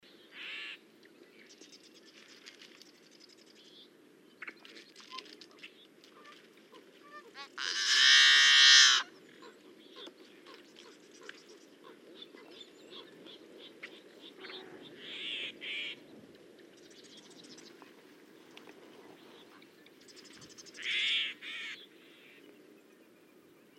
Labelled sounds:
Yellow-headed Blackbird (Xanthocephalus xanthocephalus)
- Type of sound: call, song
- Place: Boies Reservior, Elko County, Nevada, United States
- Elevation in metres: 1800
- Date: 2019-06-13 09:01